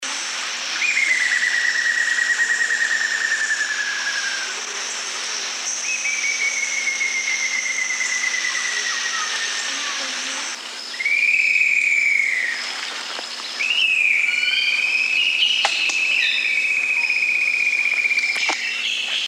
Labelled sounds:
Brown-headed Paradise Kingfisher (Tanysiptera danae)
- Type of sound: song
- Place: Varirata National Park, National Capital District, Papua New Guinea
- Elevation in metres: 850
- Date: 1990-07-07 07:00